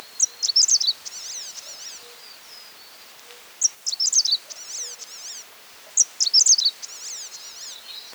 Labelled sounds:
Grey-sided Bush Warbler (Cettia brunnifrons)
- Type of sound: song
- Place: Darjeeling (near Singalila Forest), Jalpaiguri Division, West Bengal, India
- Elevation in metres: 3500
- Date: 1989-05-21 05:30